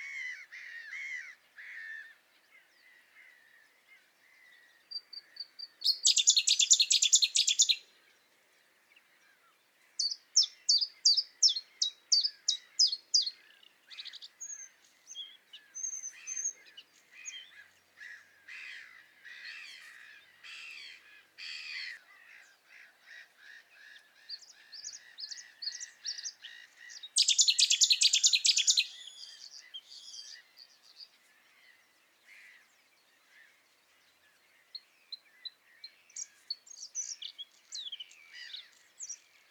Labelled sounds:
Cetti's Warbler (Cettia cetti)
- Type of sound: song